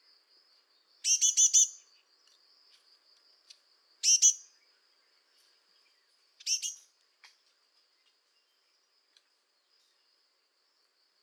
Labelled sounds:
White-bellied Erpornis (Erpornis zantholeuca)
- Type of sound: call
- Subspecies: griseiloris
- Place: Pak Sha O, Sai Kung District, New Territories, Hong Kong, China
- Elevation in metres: 70
- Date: 2014-10-25 10:00
- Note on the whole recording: Foraging bird in evergreen broadleaf secondary woodland. 8dB NR 12dB HP 1kHz